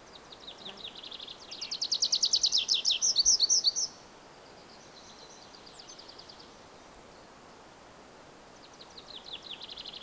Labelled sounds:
Tree Pipit (Anthus trivialis)
- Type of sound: song